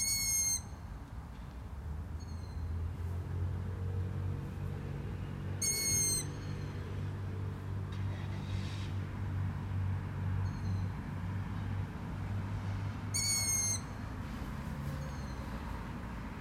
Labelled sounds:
Long-eared Owl (Asio otus)
- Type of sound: begging call